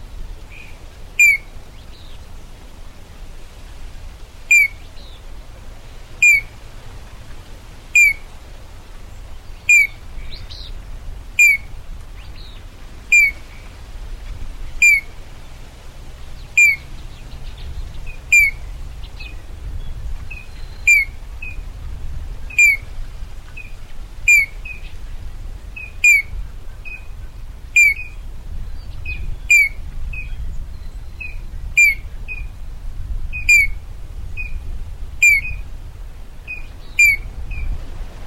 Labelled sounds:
Collared Crescentchest (Melanopareia torquata)
- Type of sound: song